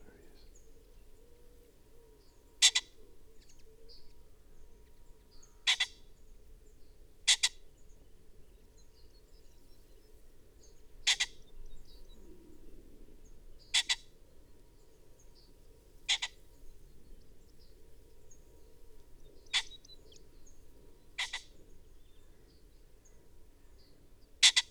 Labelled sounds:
Common Pheasant (Phasianus colchicus)
- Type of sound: call, song
- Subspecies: colchicus
- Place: Ryedale District (near West Lutton), North Yorkshire, England, United Kingdom
- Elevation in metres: 90
- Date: 2022-07-13 05:40